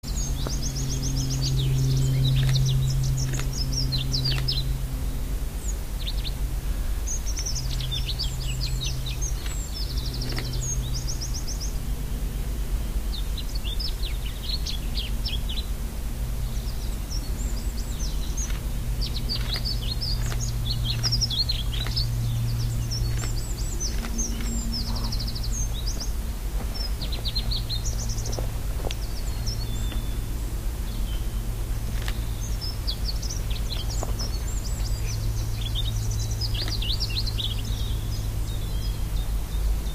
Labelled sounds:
Pallas's Leaf Warbler (Phylloscopus proregulus)
- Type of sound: song
- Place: Genk, Limburg, Vlaams Gewest, Belgium
- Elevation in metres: 50
- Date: 2015-03-16 14:00